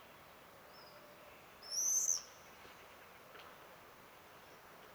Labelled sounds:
Common Swift (Apus apus)
- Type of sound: flight call
- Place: Park Zdrojowy, Jelenia Góra, Dolnośląskie, Poland
- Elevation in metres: 340
- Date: 2020-07-04 17:25
- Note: Comments: Recorder left on a balcony. Recording modifications: No edits. Recorded using Olympus LS-P1. Habitat (inc. vegetation and level): Town with a park nearby, recorded on the fourth floor. Behaviour: N/A. Sex (with ID cues): N/A. Weather and other conditions: Sunny afternoon. Comments on other birds: Eurasian collared dove cooing